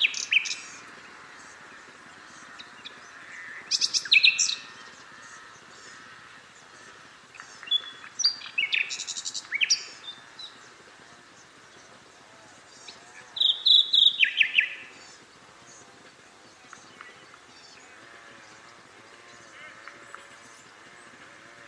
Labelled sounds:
Common Nightingale (Luscinia megarhynchos)
- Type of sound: song